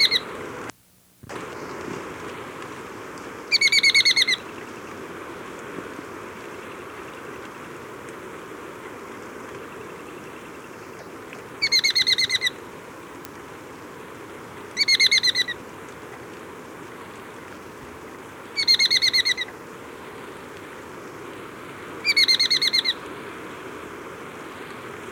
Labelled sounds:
Paramo Tapaculo (Scytalopus opacus)
- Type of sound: call